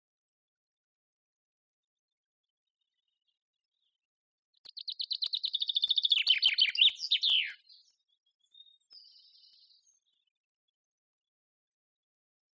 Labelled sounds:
Common Chaffinch (Fringilla coelebs)
- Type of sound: song